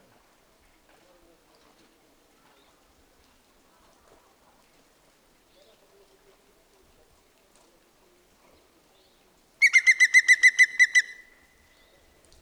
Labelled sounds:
Levaillant's Woodpecker (Picus vaillantii)
- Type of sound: song